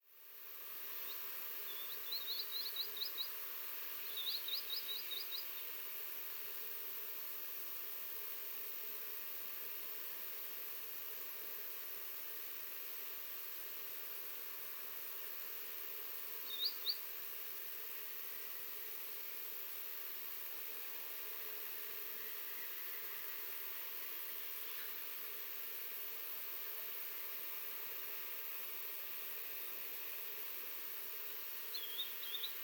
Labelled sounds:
Green Sandpiper (Tringa ochropus)
- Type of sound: nocturnal flight call
- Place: Bardanac (near Pessac), Gironde, Nouvelle-Aquitaine, France
- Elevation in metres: 30
- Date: 2021-09-25 02:30